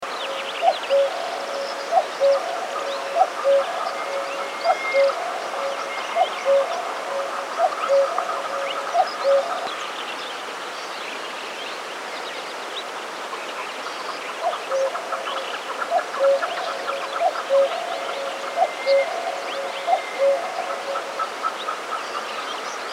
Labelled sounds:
Common Cuckoo (Cuculus canorus)
- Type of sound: song
- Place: Baga Bogt, Baruunbayan-Ulaan, Övörkhangai, Mongolia
- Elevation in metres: 2500
- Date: 2017-05-27 07:14